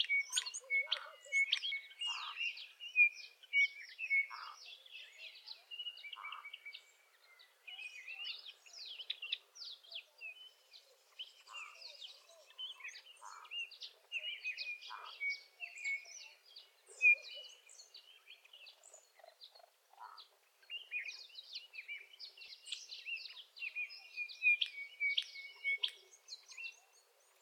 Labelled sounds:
Chinspot Batis (Batis molitor)
- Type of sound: call, song
- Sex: female, male
- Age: adult
- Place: City of Matlosana (near Klerksdorp), Southern DC, North West, South Africa
- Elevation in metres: 1400
- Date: 2022-04-03 07:30
- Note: Calling from well-developed Woodland against steep hill